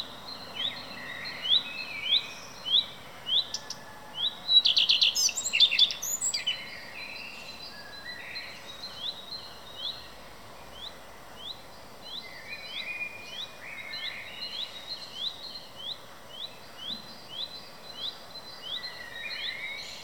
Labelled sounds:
Common Redstart (Phoenicurus phoenicurus)